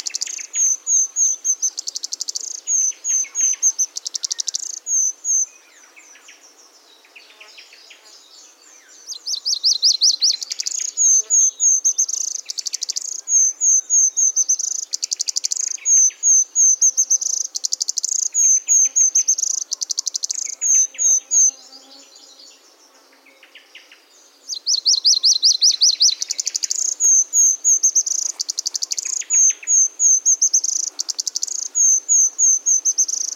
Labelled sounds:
Stripe-throated Jery (Neomixis striatigula)
- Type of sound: song